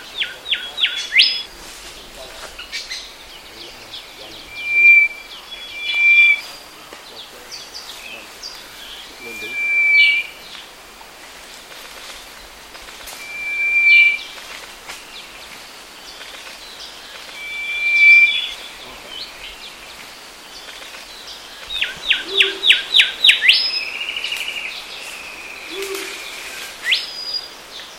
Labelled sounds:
Wallacean Whistler (Pachycephala arctitorquis)